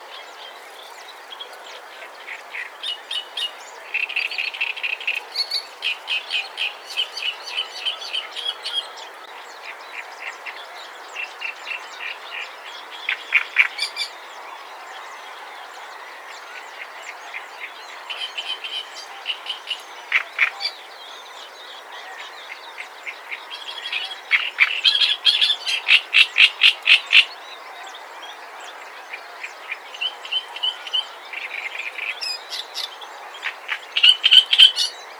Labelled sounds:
Great Reed Warbler (Acrocephalus arundinaceus)
- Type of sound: song
- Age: adult
- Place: Parc Natural El Fondo d'Elx-Crevillent, Spain
- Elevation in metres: 0
- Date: 2023-04-23 06:30
- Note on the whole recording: Overnight recording